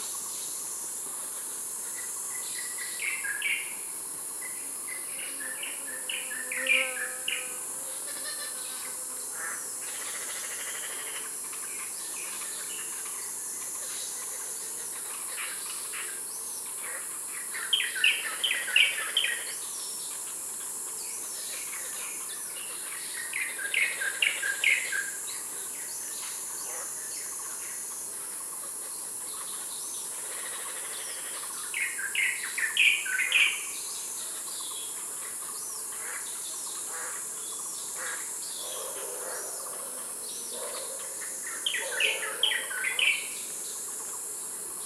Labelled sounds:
Light-vented Bulbul (Pycnonotus sinensis)
- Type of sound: song
- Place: Zhongliao Township, Taiwan
- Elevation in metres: 600
- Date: 2020-05-15 08:00